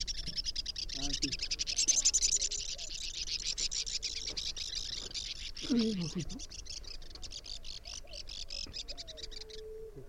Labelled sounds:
White-throated Swift (Aeronautes saxatalis)
- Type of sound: song
- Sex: male
- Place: canyon del sabino Santa María Tecomavaca, Santa María Tecomavaca, Oaxaca, Mexico
- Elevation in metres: 650
- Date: 2016-05-22 10:00